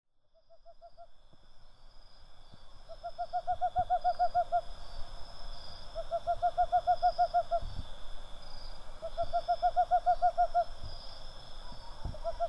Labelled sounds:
Whiskered Screech Owl (Megascops trichopsis)
- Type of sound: song
- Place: Metapán, Santa Ana, El Salvador
- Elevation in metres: 1800
- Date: 2017-04-10 10:00
- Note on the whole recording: Responded to playback